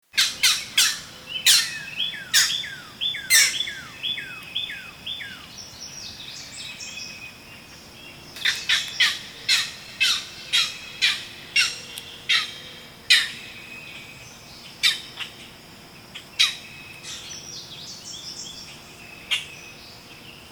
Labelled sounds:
Green Heron (Butorides virescens)
- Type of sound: alarm call
- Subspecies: virescens
- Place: Big Creek, Cumming, Georgia, United States
- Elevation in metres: 311
- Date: 2009-06-03 08:15